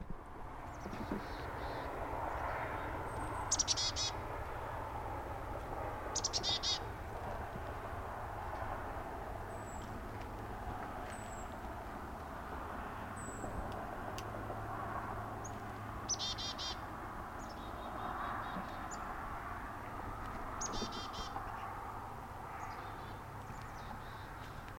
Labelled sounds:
Black-capped Chickadee (Poecile atricapillus)
- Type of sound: call
- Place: Kirk Hill Natural Area, Gallatin County, Montana, United States
- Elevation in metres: 1700
- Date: 2015-10-18 09:55